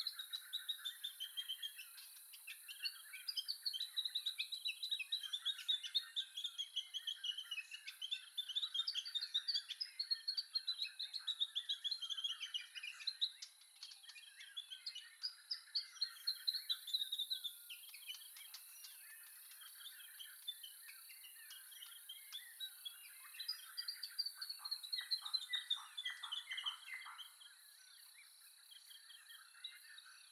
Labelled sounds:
Olive Sunbird (Cyanomitra olivacea)
- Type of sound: song